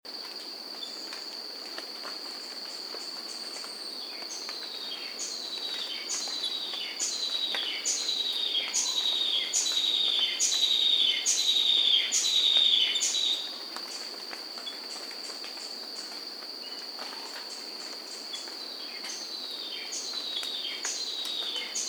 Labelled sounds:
Spotted Jewel-babbler (Ptilorrhoa leucosticta)
- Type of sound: song
- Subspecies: leucosticta
- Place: Arfak Mountain Trek, near Mokwan Village, Irian Jaya Barat, Papua, Indonesia
- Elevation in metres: 1600
- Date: 2013-08-04 14:07
- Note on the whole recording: Same bird as XC163265, XC163266, XC163267 or its mate, in response to playback